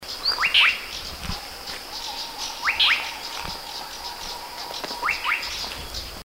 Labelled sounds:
Yellow-breasted Boubou (Laniarius atroflavus)
- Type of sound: duet, song
- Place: Kilum Ijim Protected Area, Lake Oku, Cameroon
- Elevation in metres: 2300
- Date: 2012-04-04